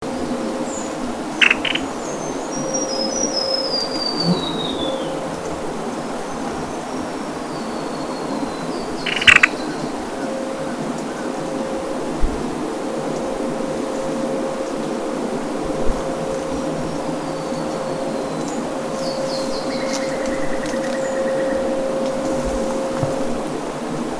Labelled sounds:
Ochre-faced Tody-Flycatcher (Poecilotriccus plumbeiceps)
- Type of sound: song
- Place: Monte Alegre, Telêmaco Borba, Paraná, Brazil
- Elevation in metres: 850
- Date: 2015-07-17 07:00
- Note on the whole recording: FCF01463 - Fonoteca Casa da Floresta